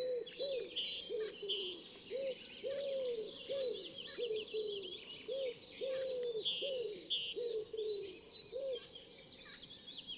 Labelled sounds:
Common Wood Pigeon (Columba palumbus)
- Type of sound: song